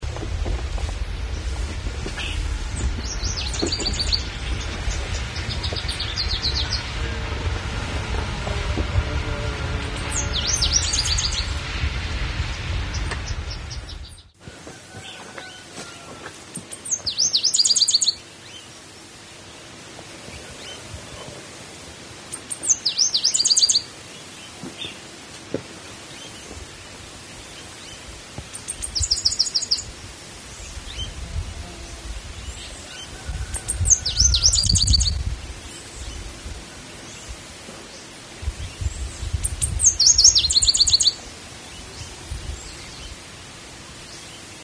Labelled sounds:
Bay-crowned Brushfinch (Atlapetes seebohmi)
- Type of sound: song
- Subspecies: simonsi
- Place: Loja: Bosque de Hanne, 2 km WSW Utuana, Ecuador
- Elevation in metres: 2500
- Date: 2003-02-14 10:30